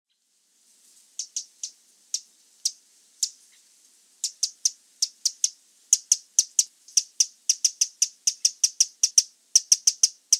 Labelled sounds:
Eurasian Wren (Troglodytes troglodytes)
- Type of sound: call
- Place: Lümanda vald, Saaremaa, Estonia
- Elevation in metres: 0
- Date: 2017-10-24 16:13